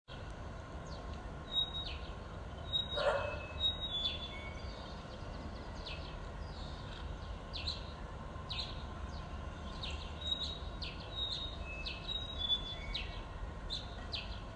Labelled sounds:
Brown-throated Wattle-eye (Platysteira cyanea)
- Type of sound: call, song
- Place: Freetown, Western Area Urban, Western Area, Sierra Leone
- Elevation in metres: 50
- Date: 2016-10-02 07:00
- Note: The call is heard twice. It is made up of six notes